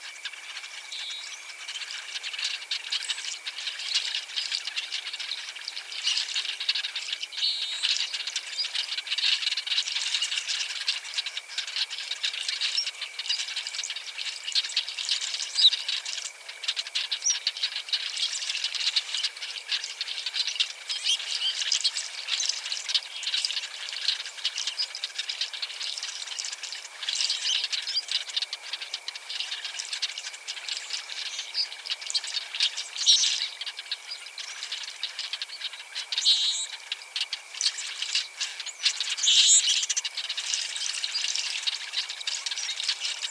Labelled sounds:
Brewer's Blackbird (Euphagus cyanocephalus)